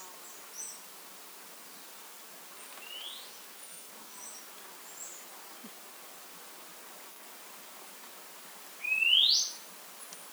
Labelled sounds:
Chestnut-capped Piha (Lipaugus weberi)
- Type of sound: song